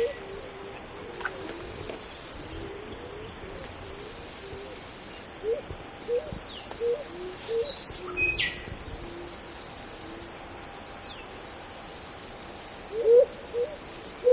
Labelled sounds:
Black-billed Coucal (Centropus bernsteini)
- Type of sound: song